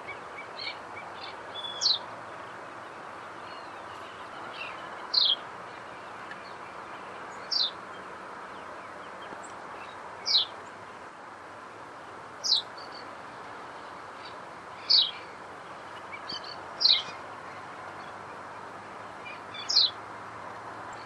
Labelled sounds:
Southern Yellowthroat (Geothlypis velata)
- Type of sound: call